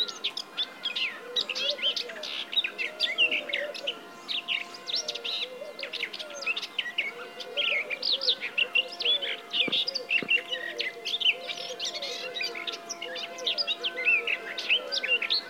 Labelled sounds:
Garden Warbler (Sylvia borin)
- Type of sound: song